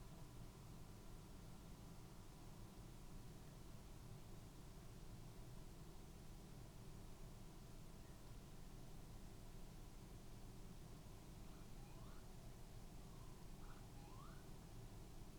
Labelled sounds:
Tawny Owl (Strix aluco)